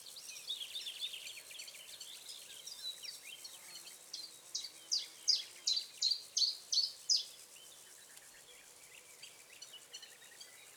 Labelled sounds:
Common Chiffchaff (Phylloscopus collybita)
- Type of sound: song